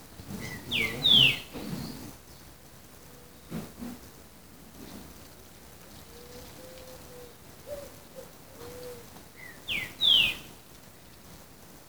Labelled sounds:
Green-winged Saltator (Saltator similis)
- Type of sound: song
- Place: Rincón Ombú Chico, Corrientes, Argentina
- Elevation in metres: 90
- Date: 2015-07-04 09:00
- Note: Individuo registrado en un sector de selva ribereña al Este del Club Refugio Ombú en la costa del Río Paraná